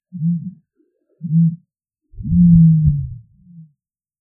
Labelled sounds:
Common Ostrich (Struthio camelus)
- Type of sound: call
- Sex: male
- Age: adult
- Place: Valley Mills, Bosque County, Texas, United States
- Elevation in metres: 200
- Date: 2021-10-28